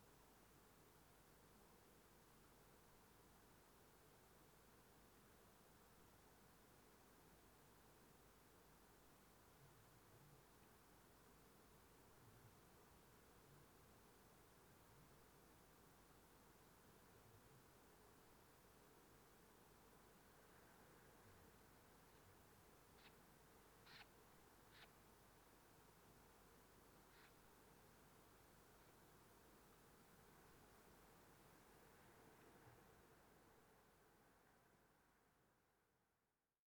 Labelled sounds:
Common Snipe (Gallinago gallinago)
- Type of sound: nocturnal flight call